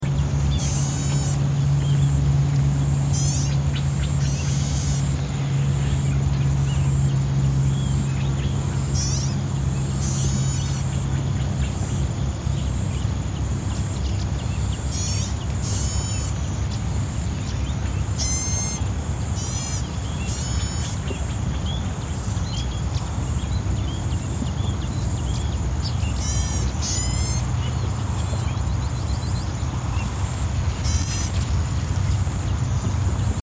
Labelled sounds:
Golden-headed Cisticola (Cisticola exilis)
- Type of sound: song
- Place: Tambon Nong Lom, Amphoe Hang Chat, Chang Wat Lampang, Thailand
- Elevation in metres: 260
- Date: 2016-07-31 08:00
- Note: After singing,bird went down and called in the brush